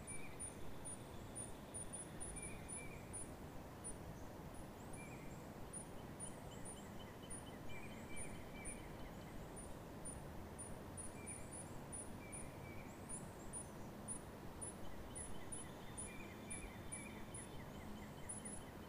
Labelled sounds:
Tufted Titmouse (Baeolophus bicolor)